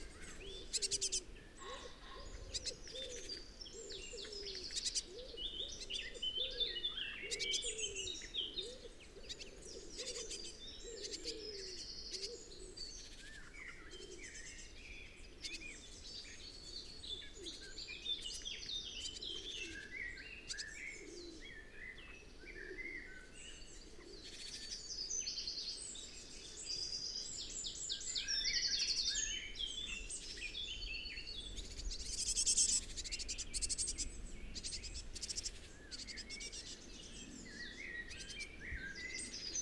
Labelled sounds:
Great Tit (Parus major)
- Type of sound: begging call, call
- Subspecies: newtoni
- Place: Ryedale District (near West Lutton), North Yorkshire, England, United Kingdom
- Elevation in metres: 100
- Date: 2022-06-05 06:36